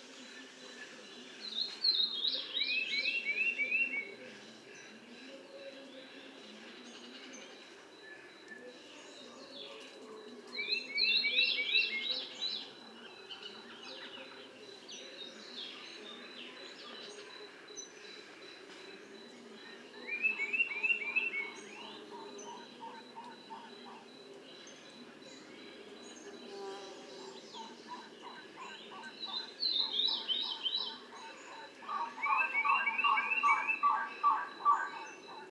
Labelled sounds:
Bright-rumped Attila (Attila spadiceus)
- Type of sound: call